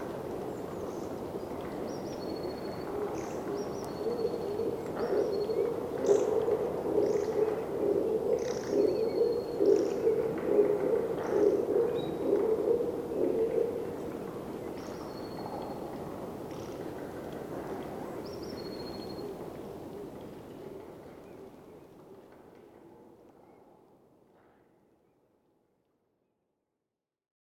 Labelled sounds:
Stock Dove (Columba oenas)
- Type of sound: song